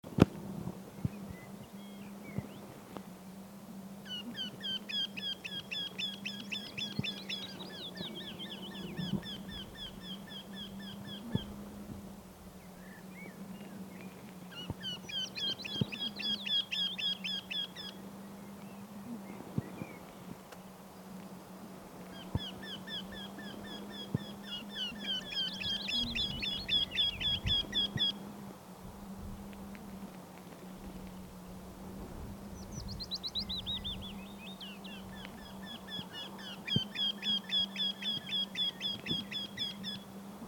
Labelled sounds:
Eurasian Wryneck (Jynx torquilla)
- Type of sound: song
- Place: Strängnäs Municipality, Södermanlands län, Sweden
- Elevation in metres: 30
- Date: 2020-05-17 07:35